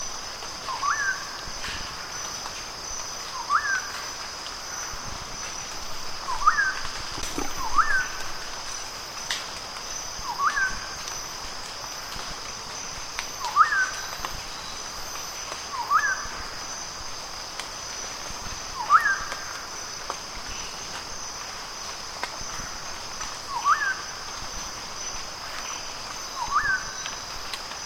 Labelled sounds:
Brown Oriole (Oriolus szalayi)
- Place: Dabra, Southern Mamberamo basin, Papua, Indonesia
- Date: 2000-09-12 07:00